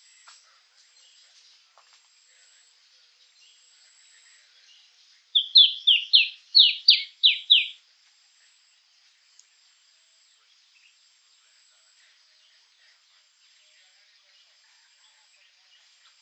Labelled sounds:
Splendid Sunbird (Cinnyris coccinigastrus)
- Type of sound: song